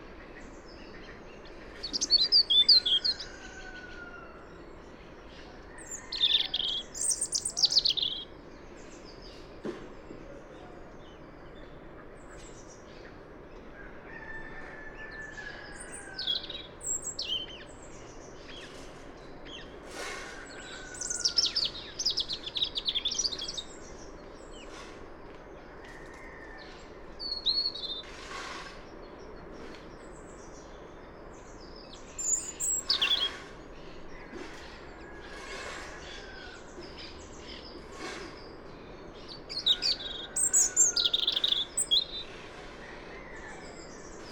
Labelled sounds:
European Robin (Erithacus rubecula)
- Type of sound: song